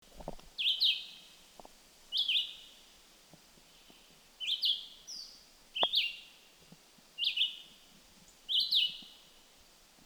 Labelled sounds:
Chivi Vireo (Vireo chivi)
- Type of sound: song
- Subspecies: chivi
- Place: Porto Seguro, Bahia, Brazil
- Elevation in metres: 80
- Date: 2013-10-20 07:00
- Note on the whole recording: FCF01094 - Fonoteca Casa da Floresta